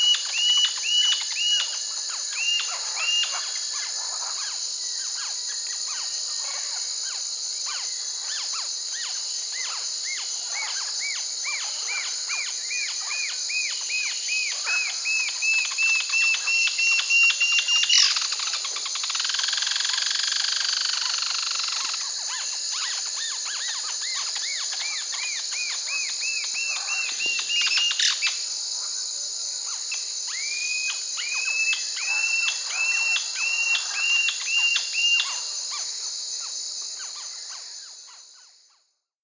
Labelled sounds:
Blue-necked Jacamar (Galbula cyanicollis)
- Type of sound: song